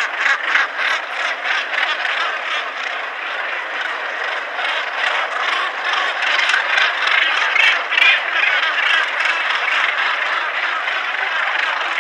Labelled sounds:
Northern Gannet (Morus bassanus)
- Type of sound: call